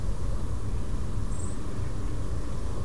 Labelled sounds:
Common Blackbird (Turdus merula)
- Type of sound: flight call, nocturnal flight call
- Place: Great Britain (near Hunmanby), North Yorkshire, England, United Kingdom
- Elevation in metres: 60
- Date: 2020-11-05 03:00